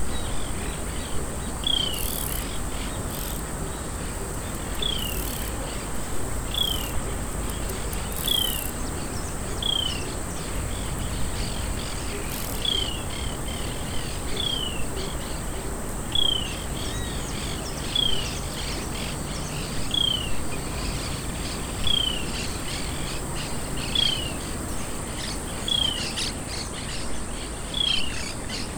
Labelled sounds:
Rufous-sided Crake (Laterallus melanophaius)
- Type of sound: call